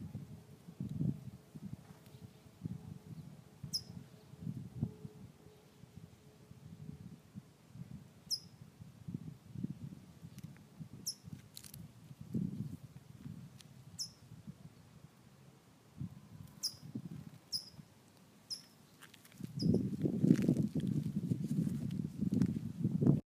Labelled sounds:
California Towhee (Melozone crissalis)
- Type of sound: call